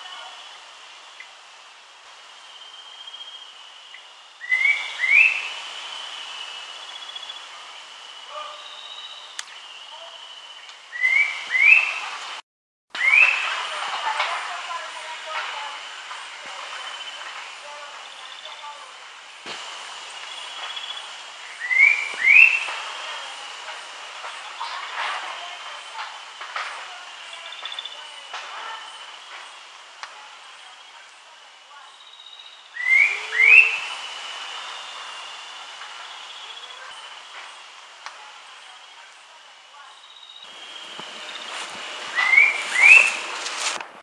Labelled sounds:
Santa Marta Antpitta (Grallaria bangsi)
- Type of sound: song